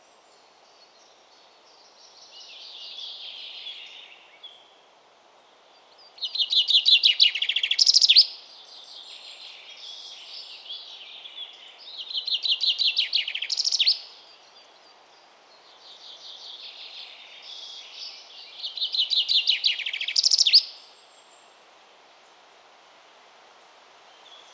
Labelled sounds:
Common Chaffinch (Fringilla coelebs)
- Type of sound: song